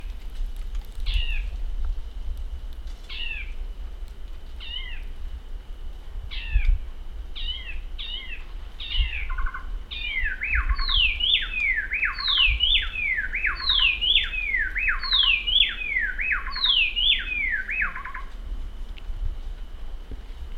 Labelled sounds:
Moustached Wren (Pheugopedius genibarbis)
- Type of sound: call, duet, song
- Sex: female, male
- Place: San Joaquin (near Puerto Ustarez), Mamore, Departamento del Beni, Bolivia
- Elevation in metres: 140
- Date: 2021-08-14 12:35
- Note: As far I am able to judge it is a pair producing a duet